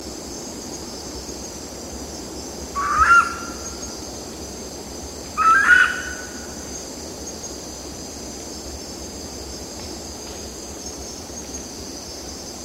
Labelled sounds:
Pacific Koel (Eudynamys orientalis)
- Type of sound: whistle, toa
- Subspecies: cyanocephalus
- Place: Namulutu River, Lore, Lautem, East Timor
- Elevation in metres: 8
- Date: 2005-09-13 18:45